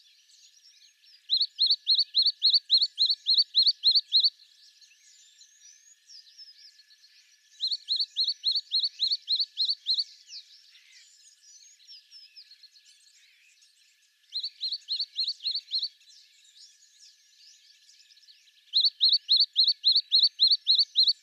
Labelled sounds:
Masked Gnatcatcher (Polioptila dumicola)
- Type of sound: song